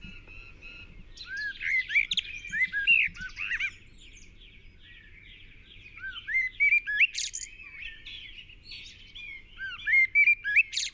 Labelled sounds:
Common Blackbird (Turdus merula)
- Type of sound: song
- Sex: male
- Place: Ryedale District (near Helperthorpe), North Yorkshire, England, United Kingdom
- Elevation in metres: 80
- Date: 2009-04-05